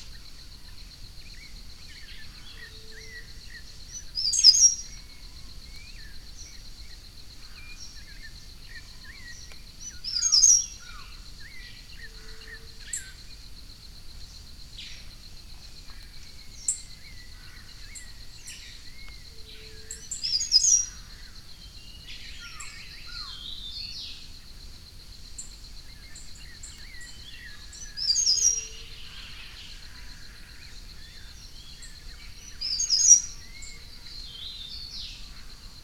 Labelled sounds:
Cabanis's Wren (Cantorchilus modestus)
- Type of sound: song